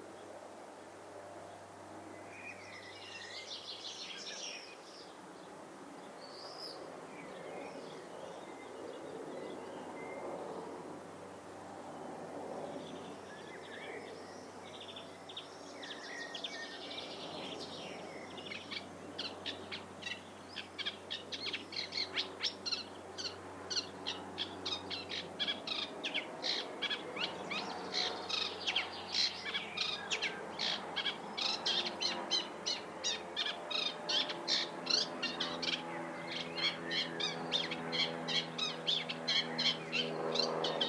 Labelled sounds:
Eurasian Reed Warbler (Acrocephalus scirpaceus)
- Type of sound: song